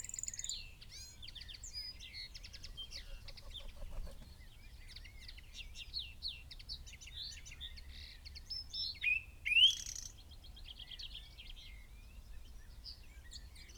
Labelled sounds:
Song Thrush (Turdus philomelos)
- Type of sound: song